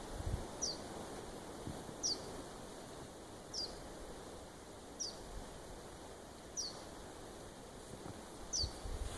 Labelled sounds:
Verdin (Auriparus flaviceps)
- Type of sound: call
- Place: Redrock, Grant County, New Mexico, United States
- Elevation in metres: 1200
- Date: 2016-02-29 12:30